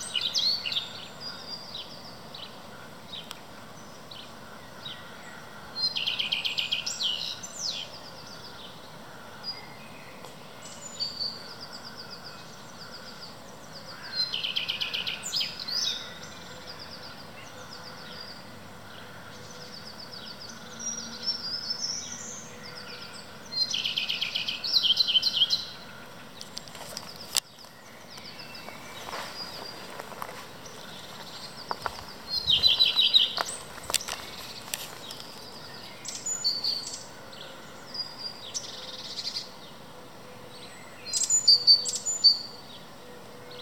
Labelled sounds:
Common Redstart (Phoenicurus phoenicurus)
- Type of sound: song